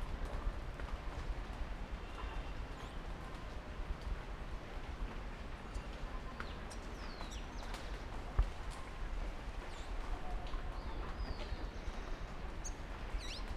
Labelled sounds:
Blue-grey Tanager (Thraupis episcopus)
- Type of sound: song